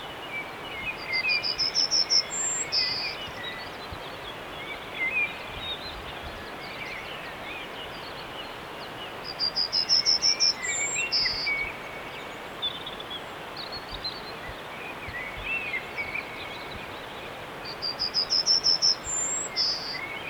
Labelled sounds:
Yellowhammer (Emberiza citrinella)
- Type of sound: song